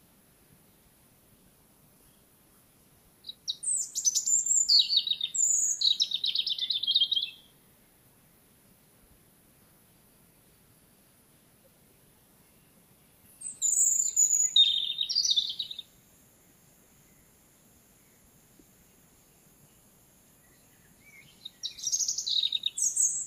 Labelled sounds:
European Robin (Erithacus rubecula)
- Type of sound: song